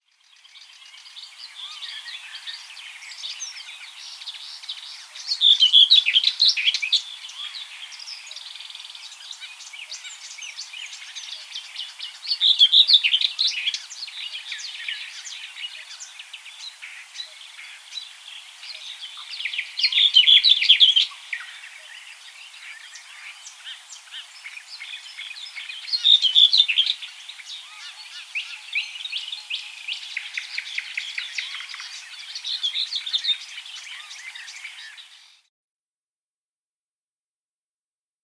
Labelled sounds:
Common Whitethroat (Curruca communis)
- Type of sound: song
- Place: Sandemar, Sweden
- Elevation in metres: 10
- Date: 2020-06-03 02:30